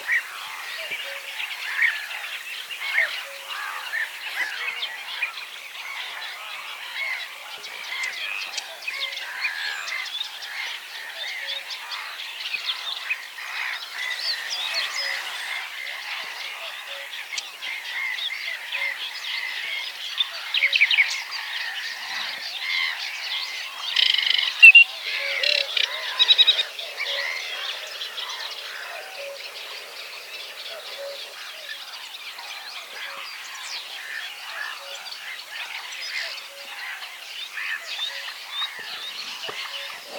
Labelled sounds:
Aquatic Warbler (Acrocephalus paludicola)